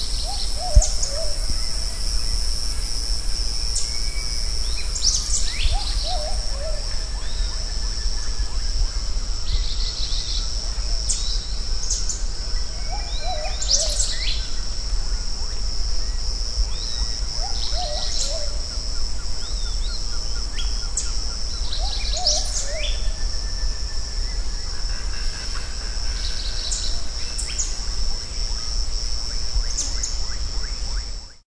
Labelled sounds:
White-lored Euphonia (Euphonia chrysopasta)
- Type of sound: song